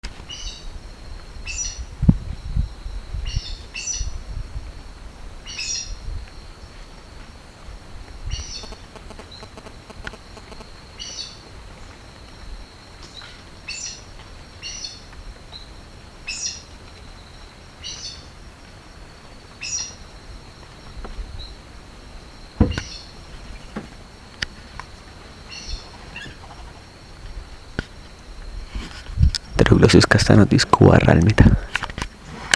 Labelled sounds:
Chestnut-eared Aracari (Pteroglossus castanotis)
- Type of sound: song
- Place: San Luís de Cubarral, Meta, Colombia
- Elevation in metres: 2000
- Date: 2014-06-06 08:00